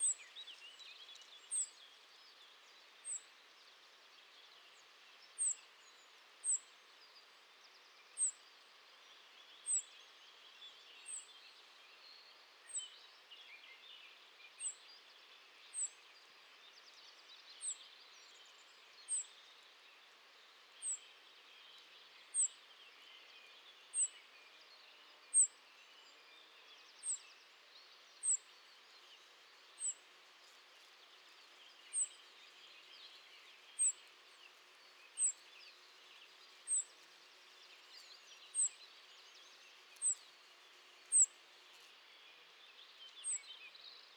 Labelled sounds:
Rock Bunting (Emberiza cia)
- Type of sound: call